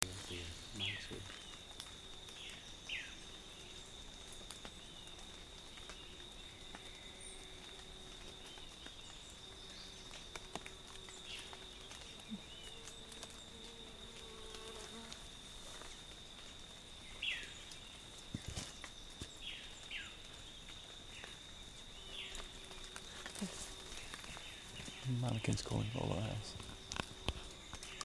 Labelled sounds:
Yungas Manakin (Chiroxiphia boliviana)
- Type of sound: call
- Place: Urpuma, Sandillani, PNN Cotapata, La Paz, Bolivia
- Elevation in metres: 1950